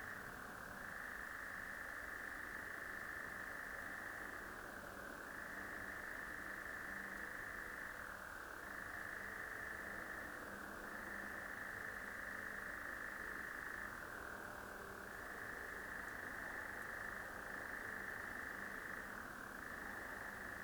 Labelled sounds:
European Nightjar (Caprimulgus europaeus)